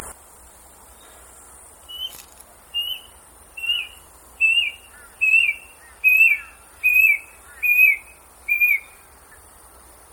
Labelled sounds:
Brush Cuckoo (Cacomantis variolosus)
- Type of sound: call
- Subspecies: variolosus
- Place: Minnippi Wetlands, Brisbane, Australia
- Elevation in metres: 50
- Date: 2009-02-16
- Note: single bird calling